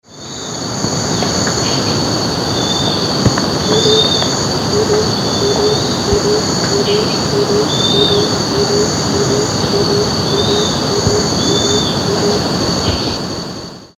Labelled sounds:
Gilded Barbet (Capito auratus)
- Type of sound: song
- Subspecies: punctatus
- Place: Morona-Santiago: e-slope Cord. de Cutucú: Uuntsuants, Ecuador
- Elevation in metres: 900
- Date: 2002-01-29 13:31